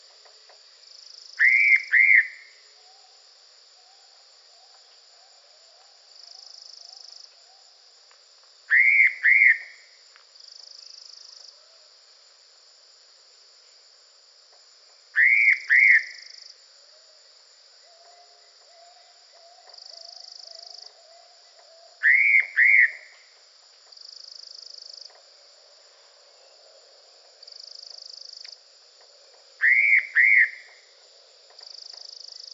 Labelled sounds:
Hooded Pitta (Pitta sordida)
- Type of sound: song
- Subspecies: rosenbergii
- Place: Oridek, Kabupaten Biak Numfor, Papua, Indonesia
- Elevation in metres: 70
- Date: 2017-09-25 16:30